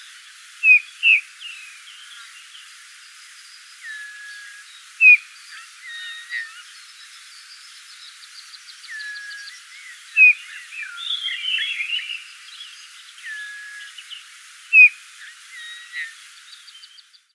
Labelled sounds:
Eurasian Bullfinch (Pyrrhula pyrrhula)
- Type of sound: song